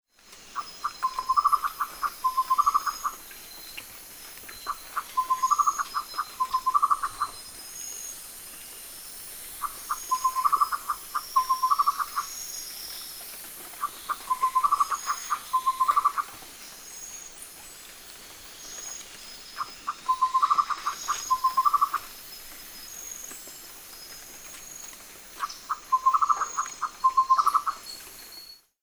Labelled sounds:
Song Wren (Cyphorhinus phaeocephalus)
- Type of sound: call
- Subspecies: phaeocephalus
- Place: Playa de Oro, Esmeraldas Province, Ecuador
- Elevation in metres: 250
- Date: 2012-02-24 7:40
- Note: Response to playback. In dense primary forest on trail opposite the river from the lodge